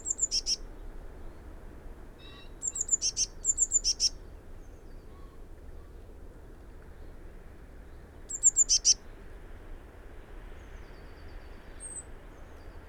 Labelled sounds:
Eurasian Blue Tit (Cyanistes caeruleus)
- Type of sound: call
- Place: Ryedale District (near Helperthorpe), North Yorkshire, England, United Kingdom
- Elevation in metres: 80
- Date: 2013-05-11 07:10